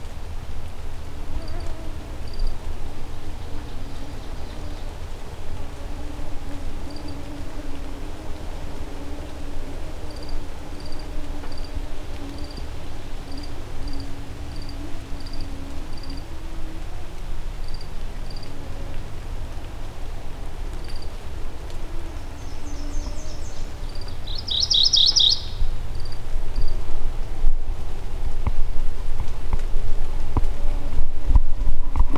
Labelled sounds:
Mourning Warbler (Geothlypis philadelphia)
- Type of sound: song